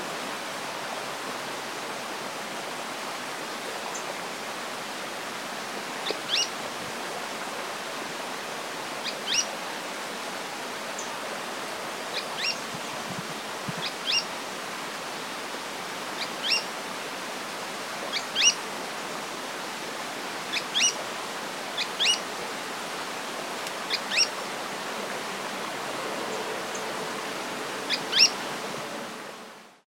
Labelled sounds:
Azara's Spinetail (Synallaxis azarae)
- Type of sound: song